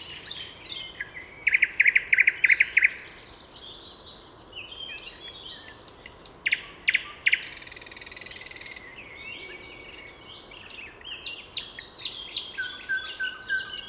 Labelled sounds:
Thrush Nightingale (Luscinia luscinia)
- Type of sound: song